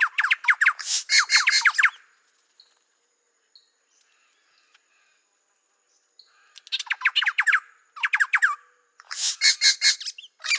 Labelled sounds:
Yellow-rumped Cacique (Cacicus cela)